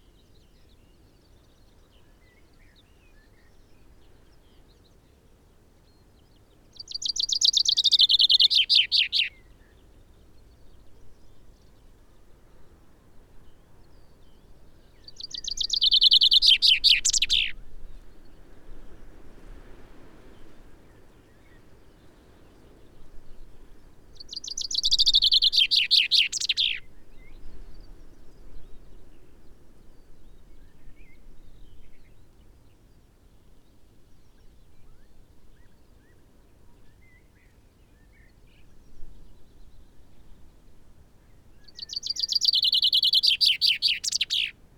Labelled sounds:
Common Chaffinch (Fringilla coelebs)
- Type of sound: song